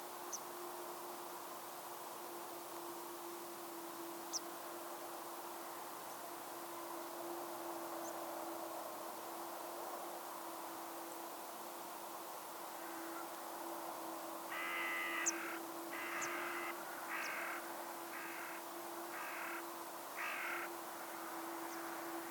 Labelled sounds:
Grey Wagtail (Motacilla cinerea)
- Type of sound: flight call
- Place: Kalmthout, Antwerpen, Vlaanderen, Belgium
- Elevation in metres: 20
- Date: 2020-09-18 08:00